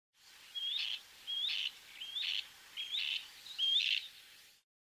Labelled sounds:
White-tailed Kite (Elanus leucurus)
- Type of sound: Whistles
- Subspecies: leucurus
- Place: Estancia Las Vinchucas_Altona_Tapalque_Buenos Aires, Argentina
- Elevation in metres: 60
- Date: 2004-01-03